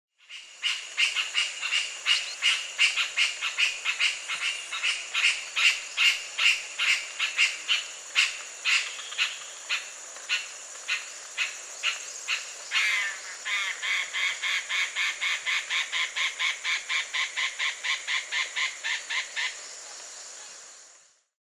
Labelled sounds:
Black-and-red Broadbill (Cymbirhynchus macrorhynchos)
- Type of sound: call
- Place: Kawag Danum, Sabah, Borneo, Malaysia
- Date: 2017-02-15 17:00